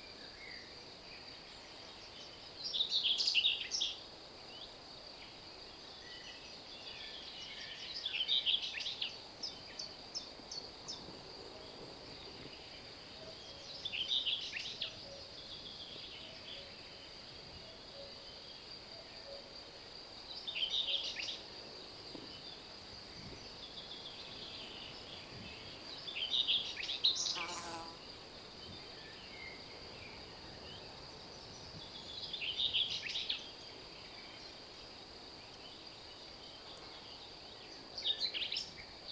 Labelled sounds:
Common Whitethroat (Curruca communis)